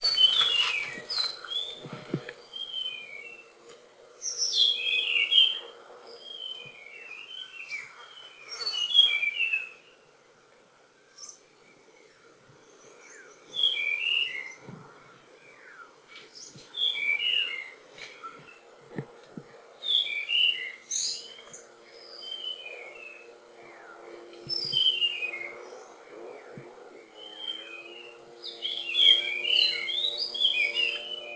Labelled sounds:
Mangrove Blue Flycatcher (Cyornis rufigastra)
- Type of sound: song
- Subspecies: philippinensis
- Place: Danjugan Island, Negros Occidental, Western Visayas, Philippines
- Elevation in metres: 10
- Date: 2014-05-26 07:00